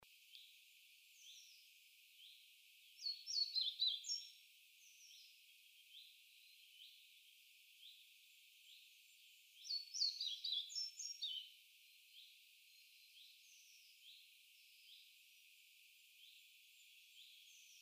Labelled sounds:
European Pied Flycatcher (Ficedula hypoleuca)
- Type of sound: song
- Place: Allen Banks, Northumberland, United Kingdom
- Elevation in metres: 125
- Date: 2012-05-20 07:00